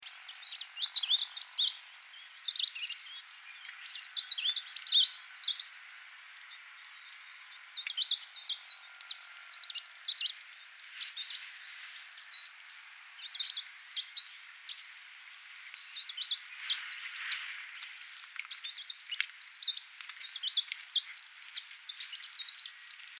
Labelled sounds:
Island Leaf Warbler (Phylloscopus poliocephalus)
- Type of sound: song
- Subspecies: giulianettii
- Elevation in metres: 2400
- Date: 2013-07-25 12:17